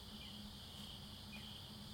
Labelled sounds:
Piping Plover (Charadrius melodus)
- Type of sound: nocturnal flight call
- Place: Rahway, Union County, New Jersey, United States
- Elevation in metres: 10
- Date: 2022-09-19 00:00